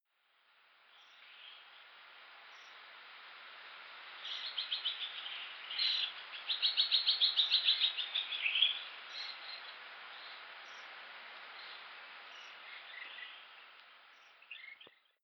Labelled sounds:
African Grey Woodpecker (Dendropicos goertae)
- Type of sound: call
- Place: Serrekunda, Kanifing Municipal Council, West Coast Region, Gambia
- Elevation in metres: 10
- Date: 2018-10-18 06:45